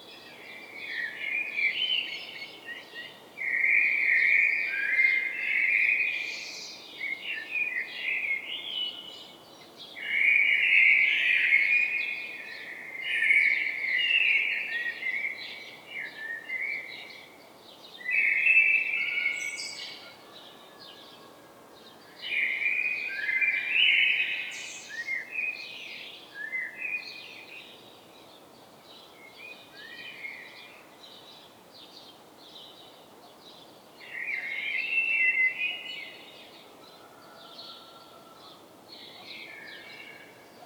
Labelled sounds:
Common Blackbird (Turdus merula)
- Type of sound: song